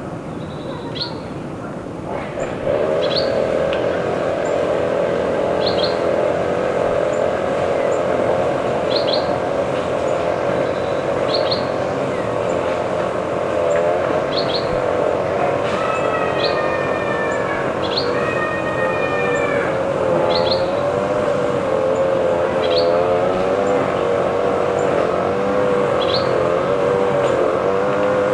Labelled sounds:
Yellow-throated Euphonia (Euphonia hirundinacea)
- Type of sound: call